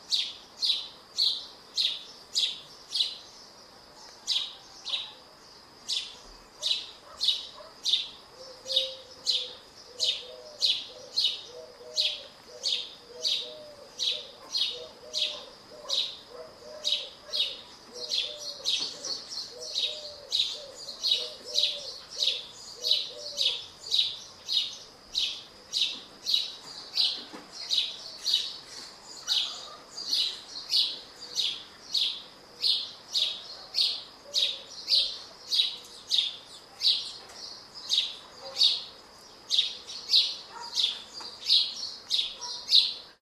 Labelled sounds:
House Sparrow (Passer domesticus)
- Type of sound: call